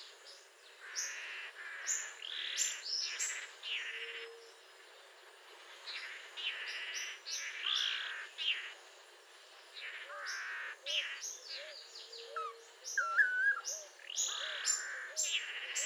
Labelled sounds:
Lance-tailed Manakin (Chiroxiphia lanceolata)